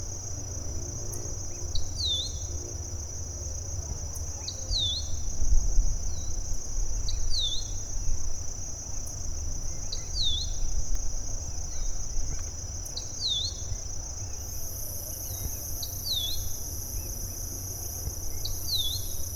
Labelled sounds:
Spot-tailed Nightjar (Hydropsalis maculicaudus)
- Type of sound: song
- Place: Rio João Mendes, Niterói, Rio de Janeiro, Brazil
- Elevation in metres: 0
- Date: 2019-10-12 19:30